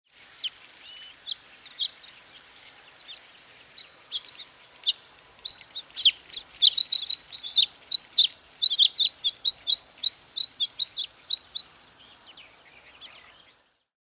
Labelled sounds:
House Finch (Haemorhous mexicanus)
- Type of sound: flight call
- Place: Monument Rd and nearby trails, Tijuana River Valley, San Diego, California, United States
- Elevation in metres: 10
- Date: 2019-06-26 06:50